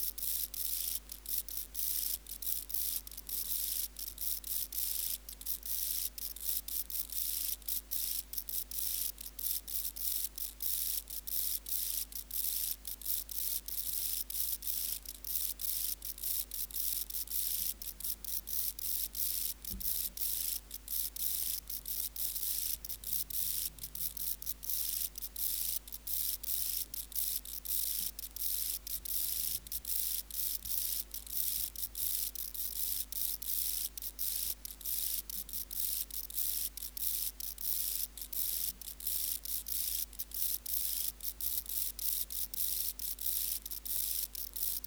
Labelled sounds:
Chorthippus karelini
- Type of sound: courtship song